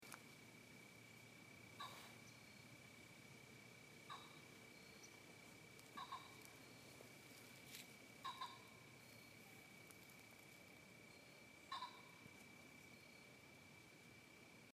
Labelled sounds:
Common Pheasant (Phasianus colchicus)
- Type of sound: call
- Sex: male
- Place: Tama (near Burlington), Des Moines, Iowa, United States
- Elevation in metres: 220
- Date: 2015-10-22 18:00
- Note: Calling from tall grass prairie about 100ft from me